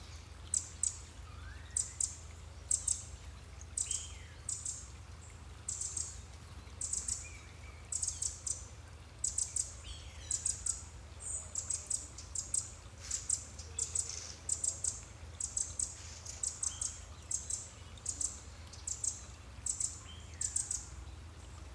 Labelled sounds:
Eurasian Wren (Troglodytes troglodytes)
- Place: Saint-Savinien, Charente-Maritime, Nouvelle-Aquitaine, France
- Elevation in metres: 10
- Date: 2021-01-17